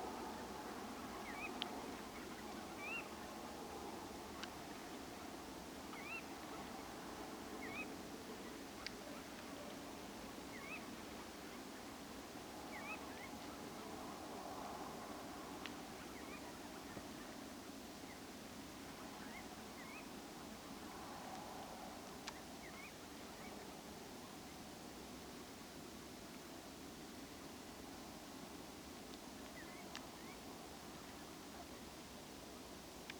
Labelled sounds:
Red Knot (Calidris canutus)
- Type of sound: nocturnal flight call